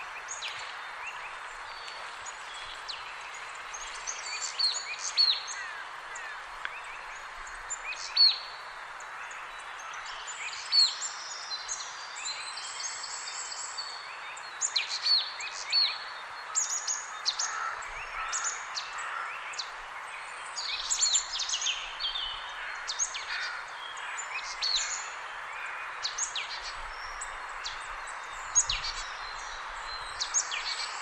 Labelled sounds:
Marsh Tit (Poecile palustris)